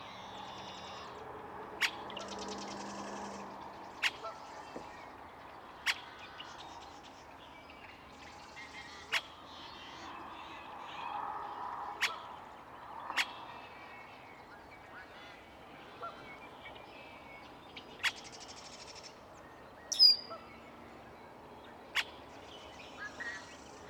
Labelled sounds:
Red-winged Blackbird (Agelaius phoeniceus)